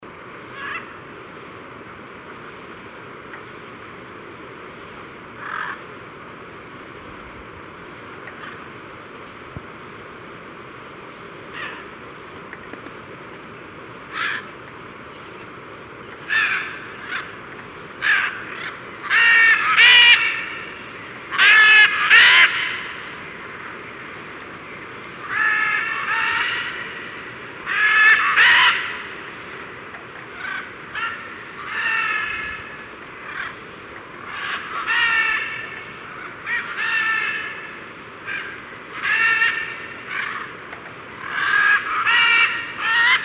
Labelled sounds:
Military Macaw (Ara militaris)
- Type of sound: call, flight call
- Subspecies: militaris
- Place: Napo: km 11.6 Narupa-Loreto road, Ecuador
- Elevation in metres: 1350
- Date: 1992-10-10 14:05